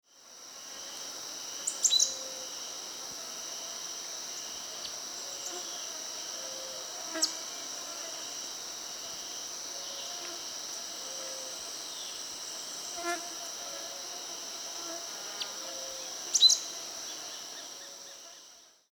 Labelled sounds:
White-lored Euphonia (Euphonia chrysopasta)
- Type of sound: song
- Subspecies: nitida
- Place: Ouanary, piste abattis, French Guiana
- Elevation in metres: 30
- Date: 2010-03-10